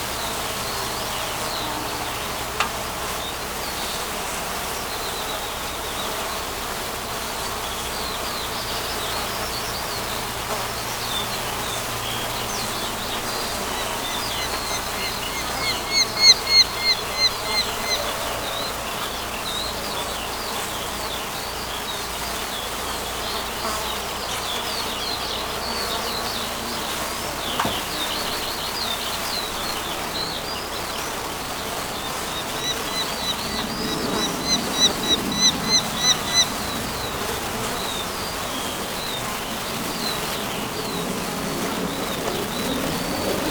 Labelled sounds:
Eurasian Hobby (Falco subbuteo)